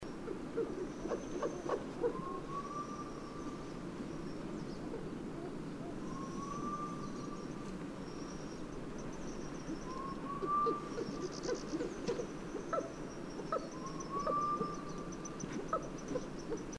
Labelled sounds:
Snow Pigeon (Columba leuconota)
- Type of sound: call
- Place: Lhuntse, Bhutan
- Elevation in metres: 3500
- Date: 2013-04-15 12:00
- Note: Sounds from a flock 34 individuals perching on the cliff. It is only a guess that this sound is a "call"